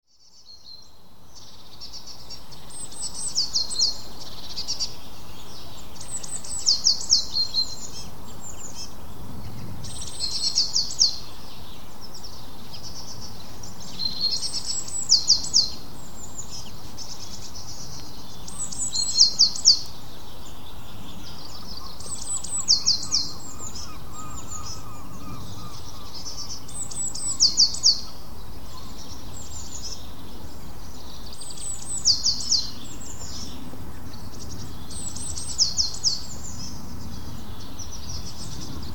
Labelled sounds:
Eurasian Blue Tit (Cyanistes caeruleus)
- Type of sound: call
- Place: Tolsa, Kirkkonummi, Uusimaa, Finland
- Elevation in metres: 20
- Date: 2014-03-30 08:44